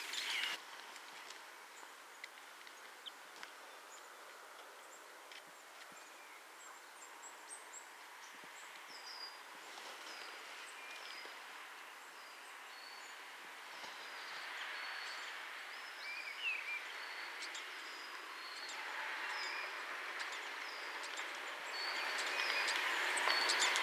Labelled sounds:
Red Crossbill (Loxia curvirostra)